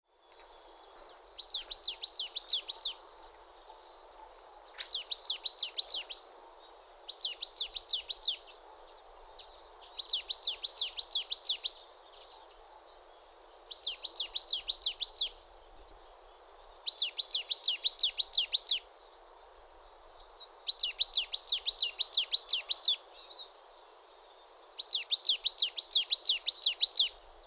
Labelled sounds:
Coal Tit (Periparus ater)
- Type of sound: flight call, song
- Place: Gmina Lipowiec Kościelny, mławski, mazowieckie, Poland
- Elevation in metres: 160
- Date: 2017-02-27 11:00